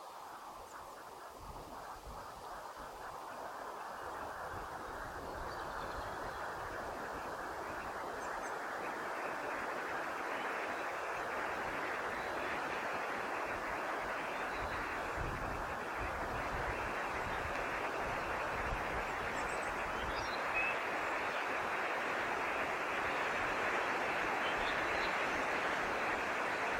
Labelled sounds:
Semicollared Flycatcher (Ficedula semitorquata)
- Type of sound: song